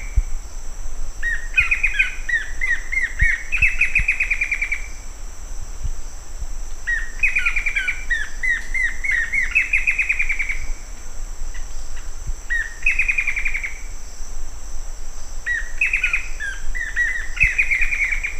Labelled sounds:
Blackish Antbird (Cercomacroides nigrescens)